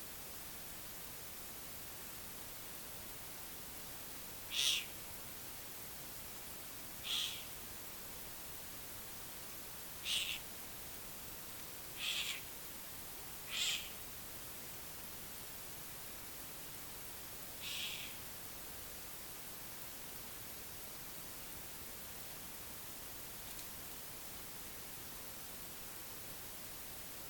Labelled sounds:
Long-eared Owl (Asio otus)